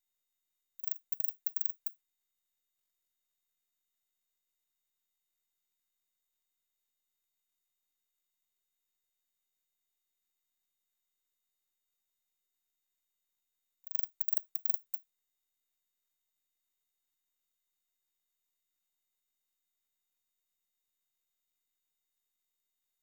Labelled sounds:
Alpine Saw Bush-cricket (Barbitistes obtusus)
- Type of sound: calling song
- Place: Arrondissement de Nice (near Tende), Alpes-Maritimes, Provence-Alpes-Côte d'Azur, France
- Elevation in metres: 1700
- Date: 2023-08-23 08:00